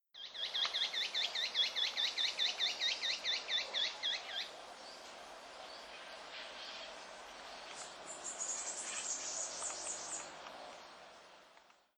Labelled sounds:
Sooty-fronted Spinetail (Synallaxis frontalis)
- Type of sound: song
- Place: Alto dos Ypes, Mogi-Guaçu-SP, Brazil
- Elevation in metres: 650
- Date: 2018-07-15 08:24